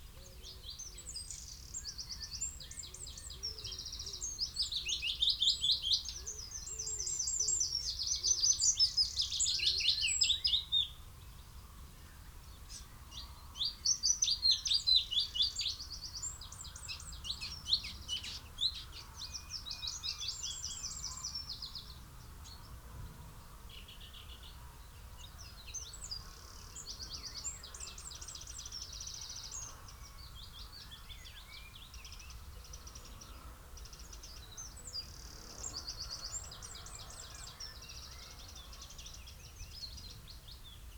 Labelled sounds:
Willow Warbler (Phylloscopus trochilus)
- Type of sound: call, song
- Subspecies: trochilus
- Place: Ryedale District, (near West Lutton), North Yorkshire, England, United Kingdom
- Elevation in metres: 100
- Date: 2020-04-11 06:58